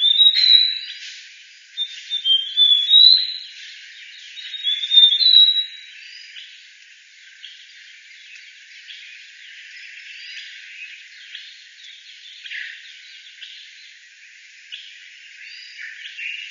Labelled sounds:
Bocage's Akalat (Sheppardia bocagei)
- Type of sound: song